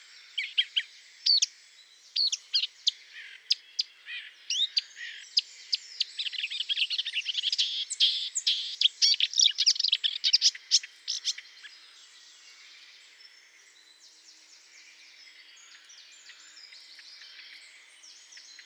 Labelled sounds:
Marsh Warbler (Acrocephalus palustris)
- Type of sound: imitative song, mimicry, song
- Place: Dampierre-en-Yvelines, Yvelines, Île-de-France, France
- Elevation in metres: 100
- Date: 2019-05-31 08:30